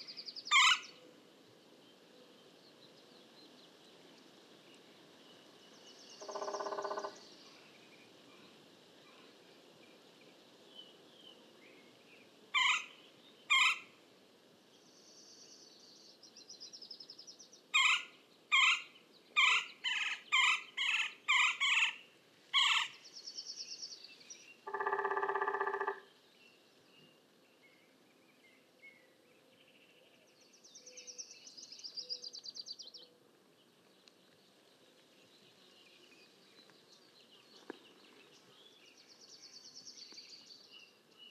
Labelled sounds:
Gila Woodpecker (Melanerpes uropygialis)